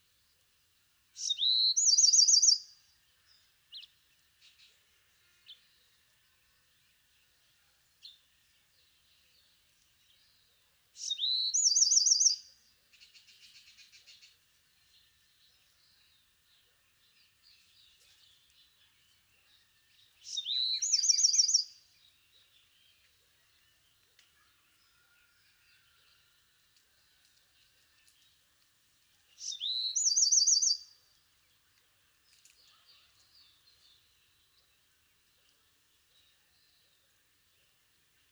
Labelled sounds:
Bewick's Wren (Thryomanes bewickii)
- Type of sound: song